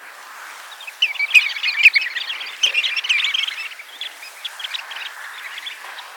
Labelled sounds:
Common Redshank (Tringa totanus)
- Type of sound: flight call
- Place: Hyères, Var, Provence-Alpes-Côte d'Azur, France
- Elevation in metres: 0
- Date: 2017-04-28 09:00